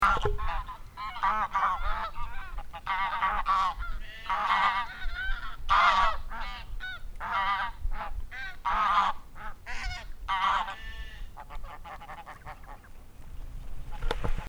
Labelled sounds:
Greylag Goose (Anser anser)
- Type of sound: call, flight call
- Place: Great Britain (near Normanton), Rutland, England, United Kingdom
- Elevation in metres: 80
- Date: 2019-08-08 11:00
- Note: Calls from flock of feral birds at edge of reservoir